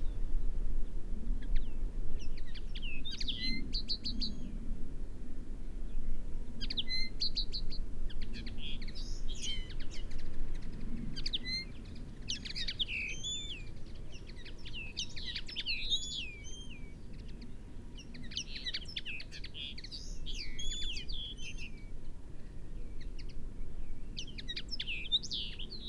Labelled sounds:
Common Linnet (Linaria cannabina)